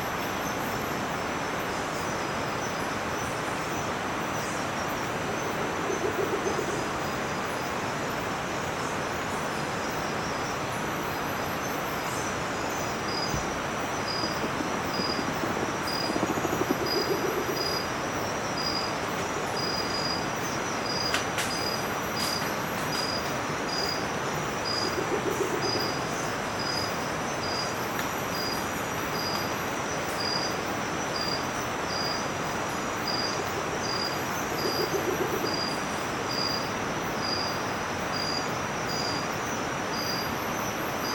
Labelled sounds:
Band-bellied Owl (Pulsatrix melanota)
- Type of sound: song